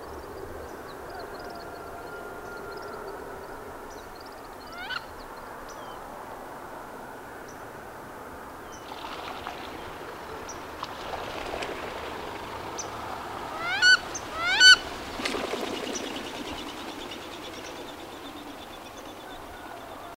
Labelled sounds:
Wood Duck (Aix sponsa)
- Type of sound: call